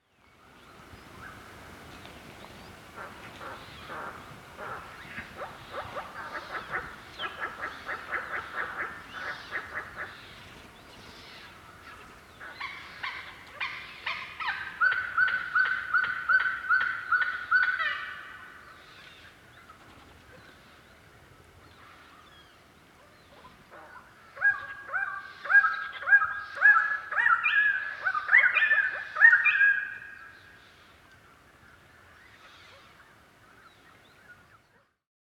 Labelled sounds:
Grey-crowned Babbler (Pomatostomus temporalis)
- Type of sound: call, song
- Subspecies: temporalis
- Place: The Pilliga, New South Wales, Australia
- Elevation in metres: 320
- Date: 2020-06-28 16:30